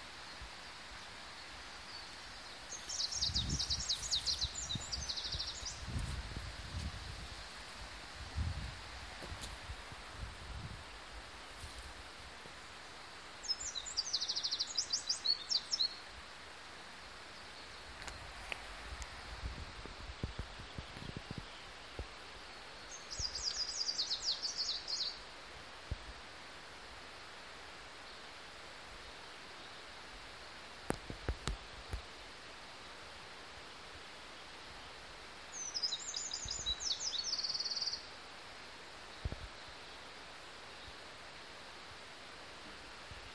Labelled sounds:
Greenish Warbler (Phylloscopus trochiloides)
- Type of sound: song